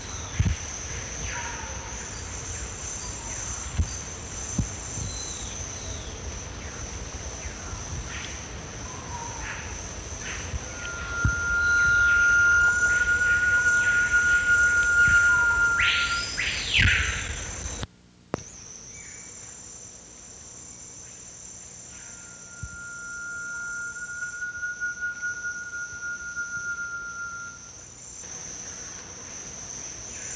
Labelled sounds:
Brazilian Tinamou (Crypturellus strigulosus)
- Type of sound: song